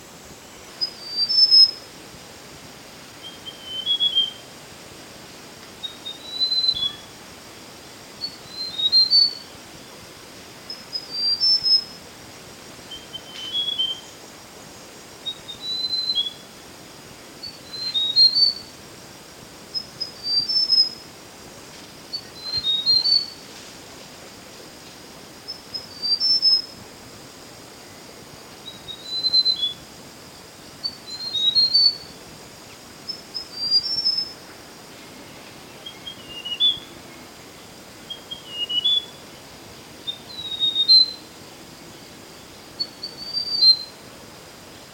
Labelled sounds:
Mountain Tailorbird (Phyllergates cucullatus)
- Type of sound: song
- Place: Peninsular Malaysia (near Tanah Rata), Pahang, Malaysia
- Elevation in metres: 1600
- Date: 1984-07-28 09:50
- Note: One in dense ferns, on open forest slope at Palas Tea Estate, Gunung Brinchang, at 1650m